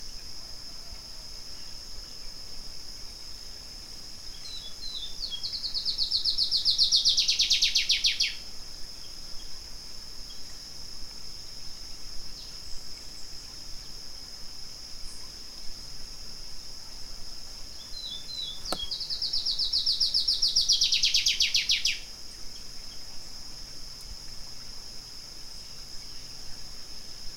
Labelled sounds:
Buff-rumped Warbler (Myiothlypis fulvicauda)
- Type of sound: call, song
- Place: Hotel Tinamú Birding Nature Reserve, Colombia
- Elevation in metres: 1000
- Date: 2016-02-11 07:00
- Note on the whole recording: near small creek-secondary growth-adult